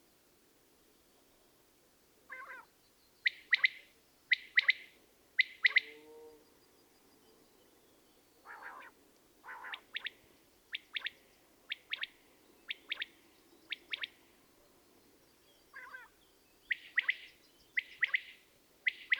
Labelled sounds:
Common Quail (Coturnix coturnix)